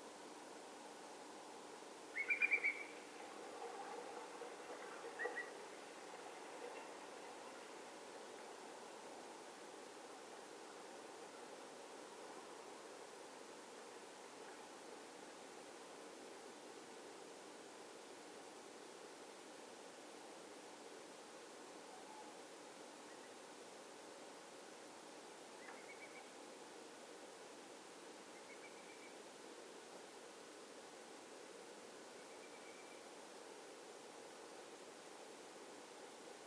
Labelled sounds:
Eurasian Whimbrel (Numenius phaeopus)
- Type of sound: nocturnal flight call